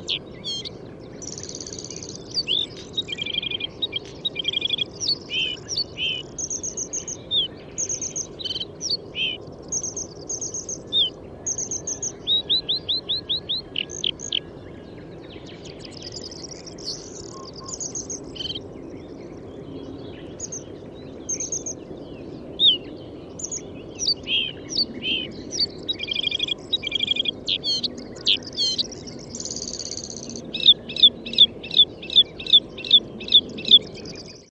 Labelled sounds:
Bluethroat (Luscinia svecica)
- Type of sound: song